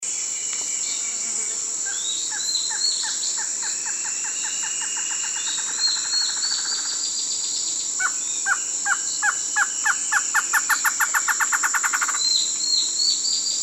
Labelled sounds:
Natterer's Slaty Antshrike (Thamnophilus stictocephalus)
- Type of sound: song
- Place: Parque Nacional da Amazônia, Brazil
- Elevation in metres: 90
- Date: 2000-09-05 09:29
- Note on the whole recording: terra firme forest - song by pair